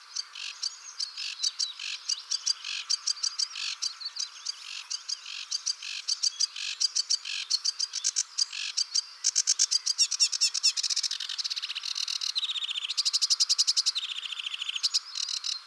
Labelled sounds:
Sedge Warbler (Acrocephalus schoenobaenus)
- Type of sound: song